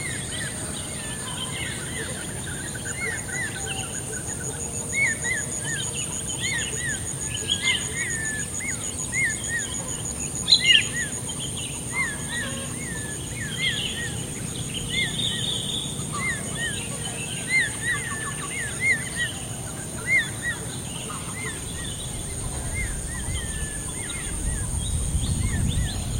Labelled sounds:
Stork-billed Kingfisher (Pelargopsis capensis)
- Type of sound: call
- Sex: female, male
- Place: Kecamatan Selat, Kabupaten Kapuas, Kalimantan Tengah, Indonesia
- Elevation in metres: 0
- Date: 2015-04-12 05:30
- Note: Couple calling. Same birds here XC236337